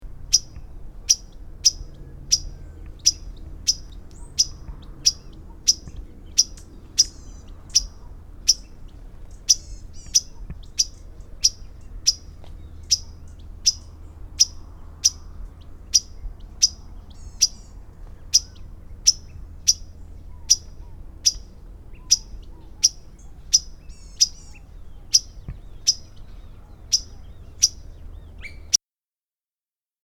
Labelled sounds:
Northern Waterthrush (Parkesia noveboracensis)
- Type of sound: call
- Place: Santa Maria Xadani, Oaxaca, isthmus, Mexico
- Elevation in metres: 15
- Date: 2010-12-12